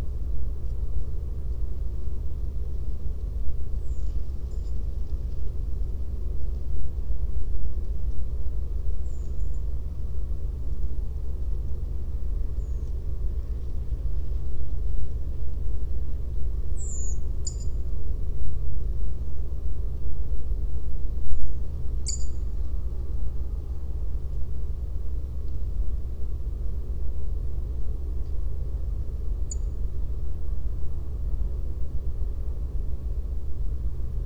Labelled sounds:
Song Thrush (Turdus philomelos)
- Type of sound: alarm call, flight call
- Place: Rosslare Harbour, Wexford, County Wexford, Ireland
- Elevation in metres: 20
- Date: 2023-11-11 06:30
- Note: Robin like ticks only different. Alarm call at end